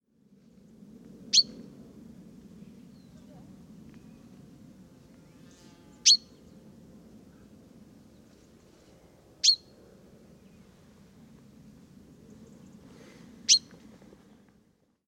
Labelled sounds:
Common Chaffinch (Fringilla coelebs)
- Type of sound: call
- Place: El Garraf (near Sitges), Barcelona, Catalunya, Spain
- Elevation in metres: 340
- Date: 2019-12-29 10:00